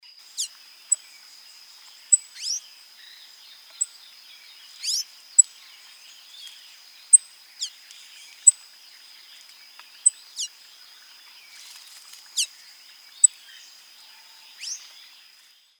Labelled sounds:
Sayaca Tanager (Thraupis sayaca)
- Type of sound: call
- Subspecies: sayaca
- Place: Murici, Alagoas, Brazil
- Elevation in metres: 550
- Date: 2001-11-12 06:12
- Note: Just outside the reserve. Strip of forest on one side of road, pasture on other. Three different calls, two low frequency and one high